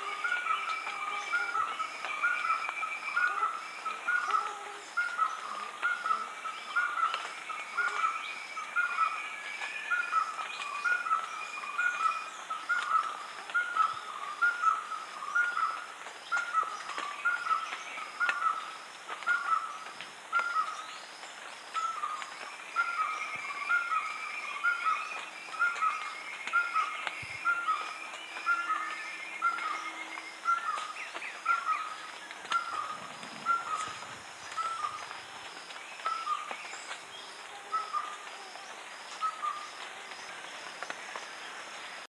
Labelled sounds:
Chestnut-headed Crake (Rufirallus castaneiceps)
- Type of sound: duet